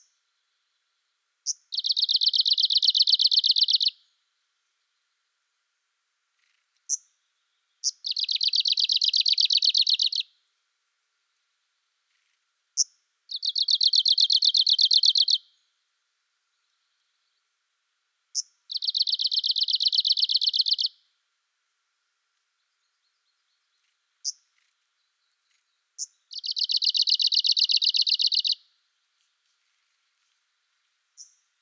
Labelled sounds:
Arctic Warbler (Phylloscopus borealis)